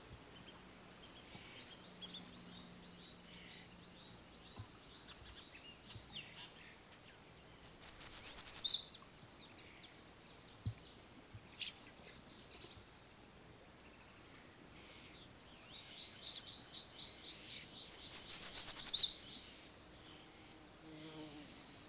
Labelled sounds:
American Yellow Warbler (Setophaga aestiva)
- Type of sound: song